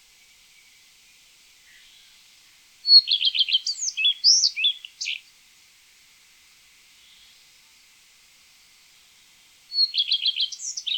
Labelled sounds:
Common Redstart (Phoenicurus phoenicurus)
- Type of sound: song